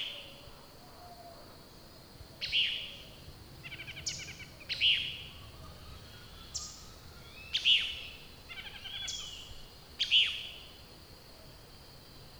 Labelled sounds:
Cassin's Kingbird (Tyrannus vociferans)
- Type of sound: call